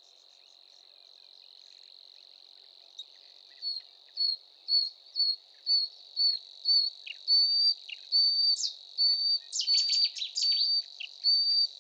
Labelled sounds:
Bluethroat (Luscinia svecica)
- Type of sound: song